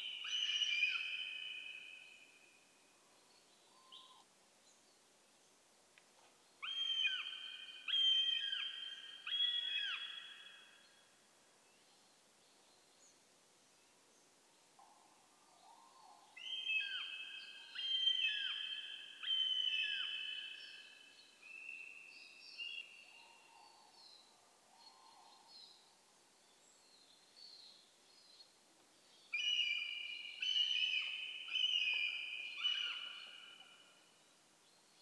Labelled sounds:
Northern Goshawk (Accipiter gentilis)
- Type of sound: begging call